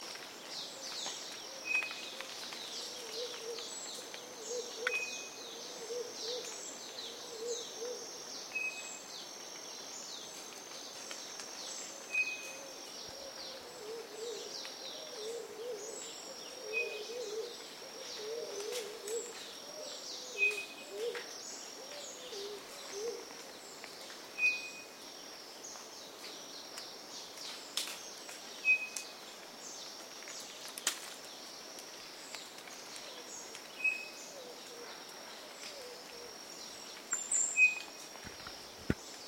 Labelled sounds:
Rusty-breasted Whistler (Pachycephala fulvotincta)
- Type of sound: call
- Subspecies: fulvotincta
- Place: Hutan Nostalgia, Alor Island, Indonesia
- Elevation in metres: 40
- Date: 2012-08-08 08:00